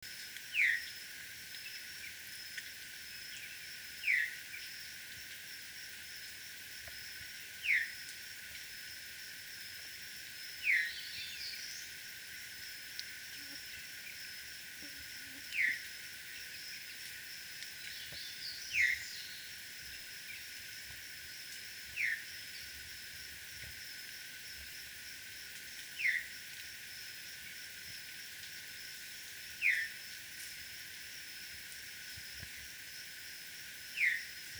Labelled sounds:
Veery (Catharus fuscescens)
- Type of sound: call
- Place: Darcinópolis, Darcinópolis, Tocantins, Brazil
- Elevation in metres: 300
- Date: 2019-02-23 05:30
- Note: FCF 2655